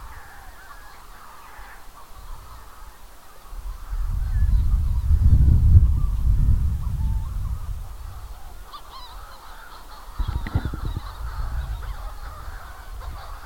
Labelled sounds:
Manx Shearwater (Puffinus puffinus)
- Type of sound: flight call